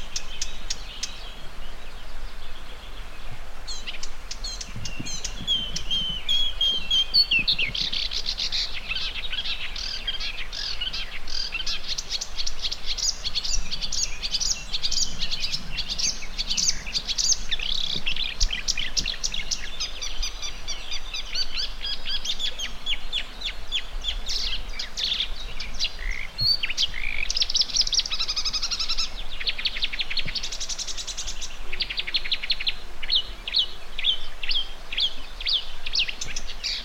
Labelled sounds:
Marsh Warbler (Acrocephalus palustris)
- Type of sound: song